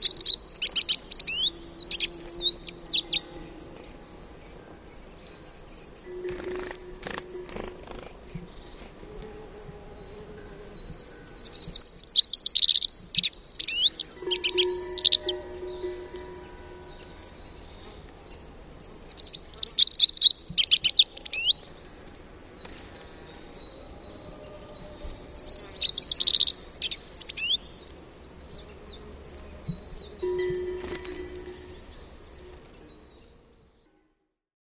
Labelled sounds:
Rock Bunting (Emberiza cia)
- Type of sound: song